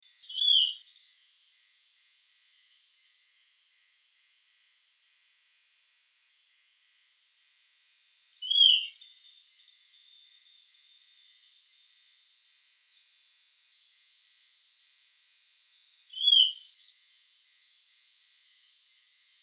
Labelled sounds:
Ochre-fronted Antpitta (Grallaricula ochraceifrons)
- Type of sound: call?
- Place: ECOAN Lodge, Abra Patricia, Peru
- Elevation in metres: 2300
- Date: 2010-12-31
- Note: filtered out noise